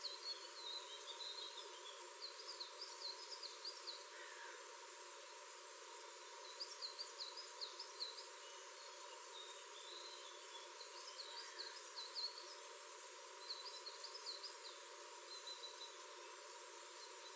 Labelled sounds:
Eurasian Blackcap (Sylvia atricapilla)
- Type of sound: song